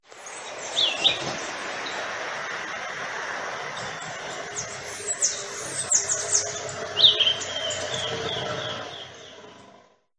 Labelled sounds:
Chivi Vireo (Vireo chivi)
- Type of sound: song
- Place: Corredor Ecológico La Dulcera // Sector La Bombonera, Pereira, Risaralda, Colombia
- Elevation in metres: 1400
- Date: 2018-10-02 09:00